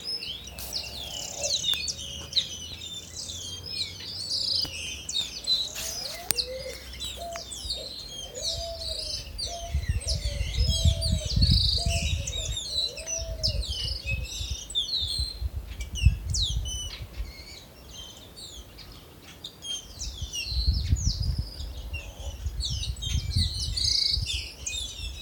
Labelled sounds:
Greyish Baywing (Agelaioides badius)
- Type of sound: song
- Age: adult
- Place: Mar del Tuyú, Partido de La Costa, Buenos Aires, Argentina
- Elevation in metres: 10
- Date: 2022-09-13 10:00